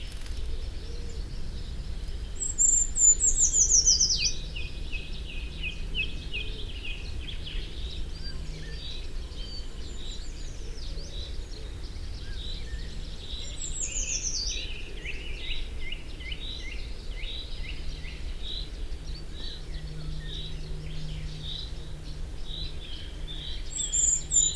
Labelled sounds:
Eurasian Treecreeper (Certhia familiaris)
- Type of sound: song
- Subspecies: britannica
- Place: Ryedale District (near Helperthorpe), North Yorkshire, England, United Kingdom
- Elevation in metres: 80
- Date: 2012-06-11 07:35